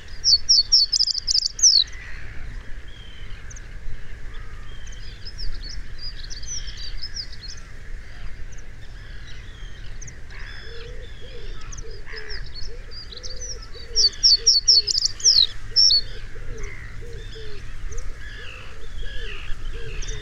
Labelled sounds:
Common Reed Bunting (Emberiza schoeniclus)
- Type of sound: song